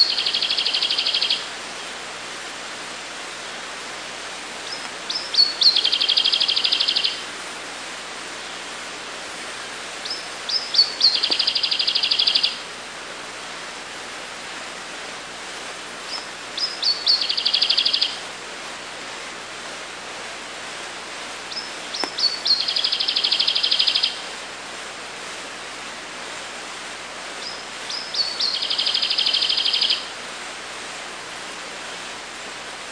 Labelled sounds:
Barratt's Warbler (Bradypterus barratti)
- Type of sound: call